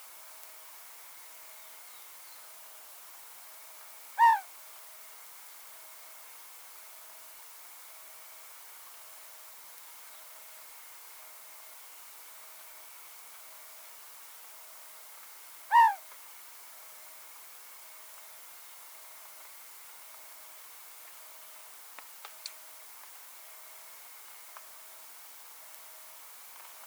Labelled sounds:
Long-whiskered Owlet (Xenoglaux loweryi)
- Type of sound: song